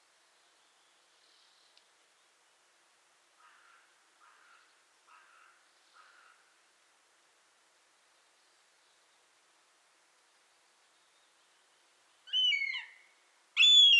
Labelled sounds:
Northern Goshawk (Accipiter gentilis)
- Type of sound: begging call